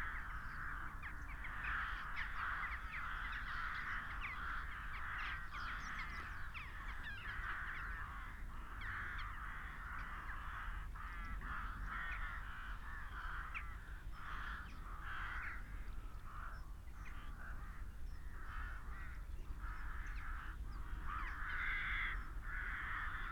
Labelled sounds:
Rook (Corvus frugilegus)